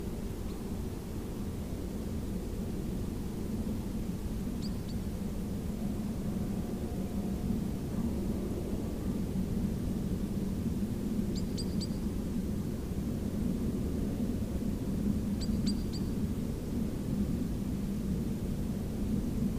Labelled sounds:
Common Blackbird (Turdus merula)
- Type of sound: alarm call
- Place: Roosendaal, Roosendaal, Noord-Brabant, Netherlands
- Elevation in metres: 10
- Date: 2020-09-13 06:24